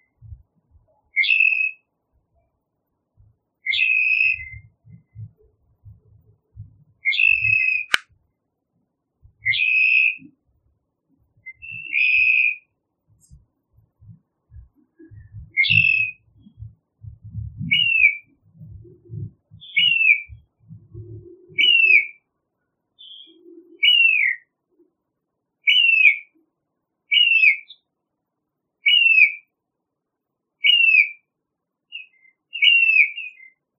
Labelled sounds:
Northern Mockingbird (Mimus polyglottos)
- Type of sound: call